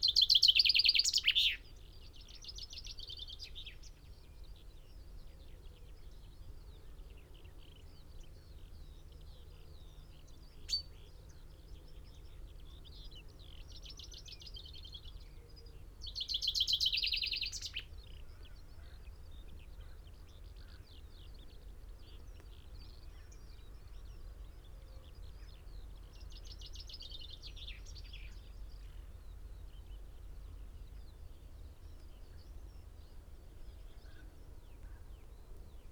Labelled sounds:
Common Chaffinch (Fringilla coelebs)